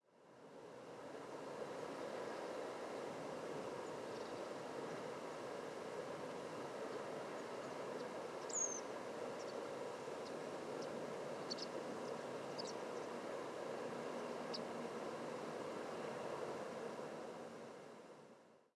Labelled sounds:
Red-throated Pipit (Anthus cervinus)
- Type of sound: call, flight call
- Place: Landsort, Nynäshamn Municipality, Stockholms län, Sweden
- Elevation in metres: 10
- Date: 2023-09-03 07:00
- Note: Call from diurnal migrant